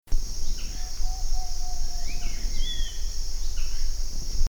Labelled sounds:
Thrush-like Antpitta (Myrmothera campanisona)
- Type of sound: song
- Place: Pantiacolla Lodge, Manu, Madre de Dios, Peru
- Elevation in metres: 350
- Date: 2003-09-07 8:00